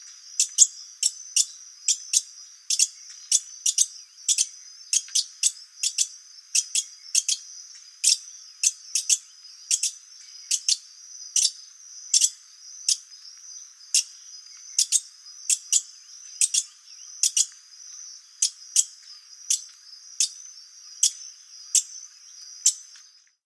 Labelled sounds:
Orange-eyed Thornbird (Phacellodomus erythrophthalmus)
- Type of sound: call
- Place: Paraty, Angra dos Reis, Rio de Janeiro, Brazil
- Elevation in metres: 40
- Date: 2015-12-10 17:10